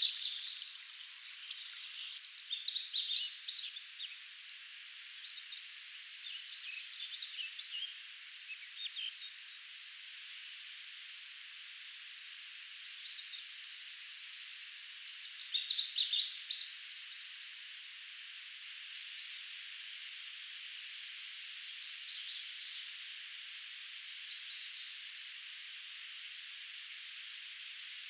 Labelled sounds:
Canada Warbler (Cardellina canadensis)
- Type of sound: song